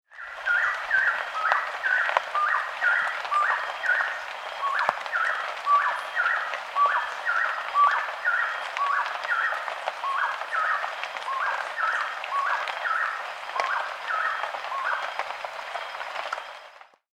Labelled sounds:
Chestnut Wood Quail (Odontophorus hyperythrus)
- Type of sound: duet
- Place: RNA Las Tangaras near Carmen del Atrato, Antioquia, Colombia
- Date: 2011-02-09 07:00